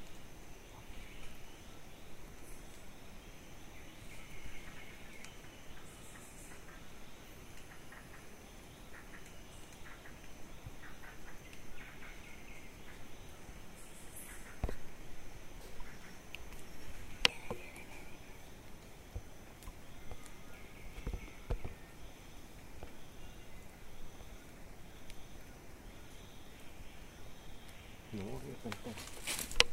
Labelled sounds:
Musician Wren (Cyphorhinus arada)
- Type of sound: song